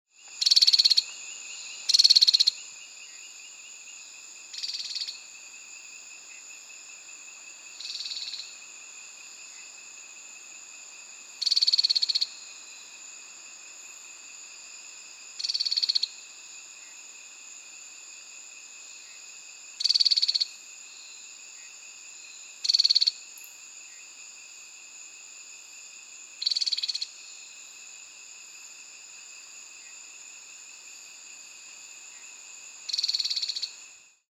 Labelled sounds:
Ferruginous-backed Antbird (Myrmoderus ferrugineus)